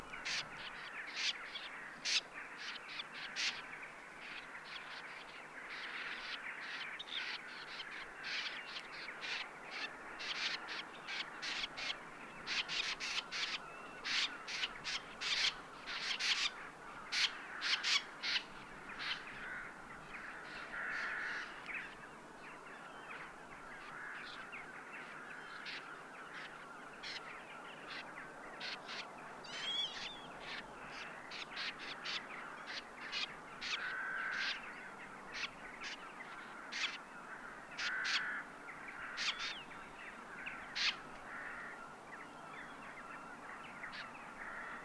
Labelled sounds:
Common Snipe (Gallinago gallinago)
- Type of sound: call
- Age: adult
- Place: Exminster, Devon, England, United Kingdom
- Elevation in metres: 0
- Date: 2019-12-25 06:54
- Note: Recorded whilst it was still dark. These Snipe may have been leaving their roost on the pasture here. EQ slightly adjusted below 1500 Hz to remove distant road noise. Recorded using an Olympus LS-12 and Sennheiser ME66